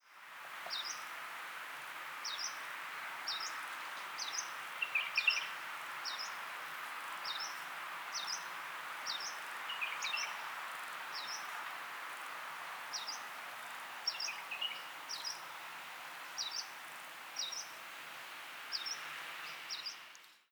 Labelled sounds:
Hume's Leaf Warbler (Phylloscopus humei)
- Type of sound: call
- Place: Minab, Hormozgan Province, Iran
- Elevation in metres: 40
- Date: 2019-12-02 11:30